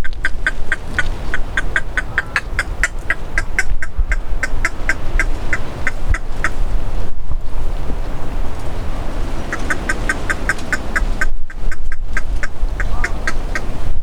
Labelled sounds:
Green Heron (Butorides virescens)
- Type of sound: call